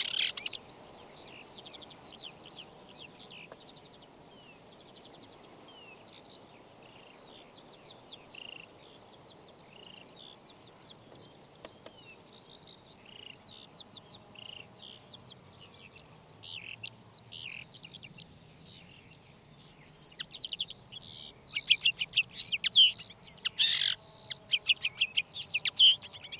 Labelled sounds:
Red-backed Shrike (Lanius collurio)